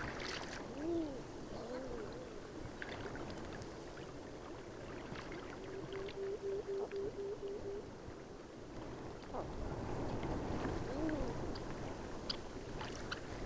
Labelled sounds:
King Eider (Somateria spectabilis)
- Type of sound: call